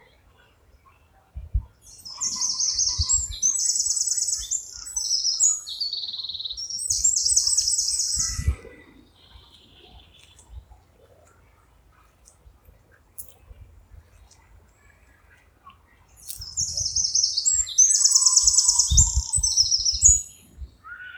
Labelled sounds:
Eurasian Blue Tit (Cyanistes caeruleus)
- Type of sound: song
- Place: Capodimonte park (near Napoli), Città Metropolitana di Napoli, Campania, Italy
- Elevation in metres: 160
- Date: 2017-06-01 19:07